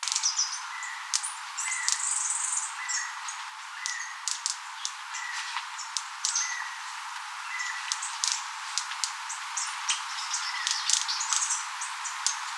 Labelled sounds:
Rufous-headed Pygmy Tyrant (Pseudotriccus ruficeps)
- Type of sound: call
- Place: Napo, Guacamayos ridge, Ecuador
- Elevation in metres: 2300
- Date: 2002-11-18 00:00